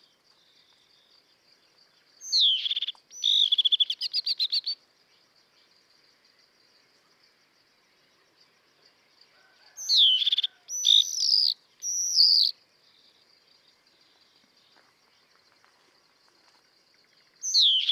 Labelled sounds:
Littoral Rock Thrush (Monticola imerina)
- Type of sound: song